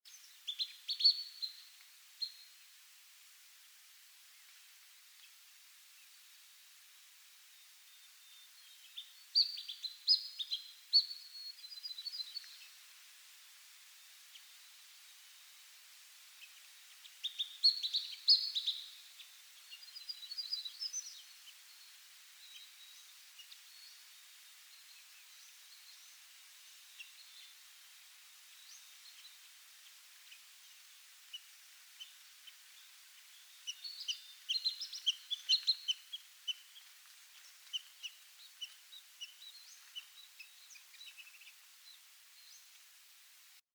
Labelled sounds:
Pygmy Nuthatch (Sitta pygmaea)
- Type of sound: call
- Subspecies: leuconucha
- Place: La Corona Arriba, Sierra San Pedro Martir, Baja California, Mexico
- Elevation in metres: 2300
- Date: 2001-06-15 05:35